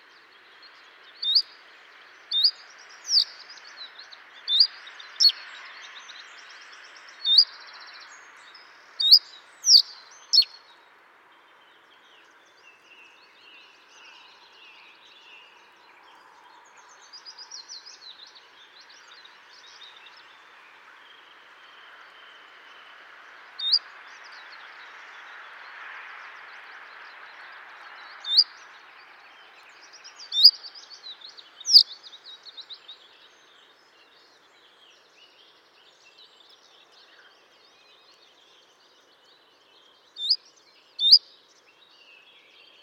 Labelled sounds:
Common Reed Bunting (Emberiza schoeniclus)
- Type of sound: song